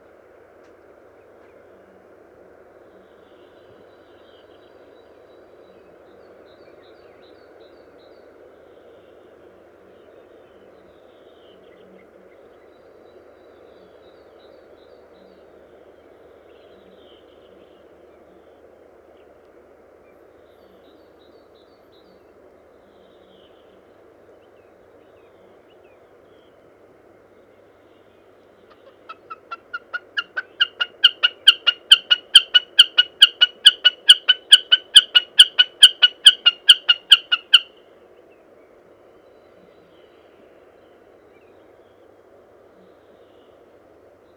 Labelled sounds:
Common Snipe (Gallinago gallinago)